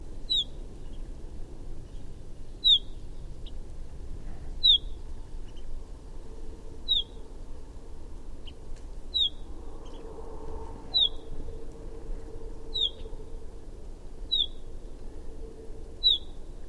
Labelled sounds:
Olive Warbler (Peucedramus taeniatus)
- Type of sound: call
- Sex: male
- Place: La Cima, Distrito Federal, Mexico
- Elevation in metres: 3100
- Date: 2017-01-27 09:30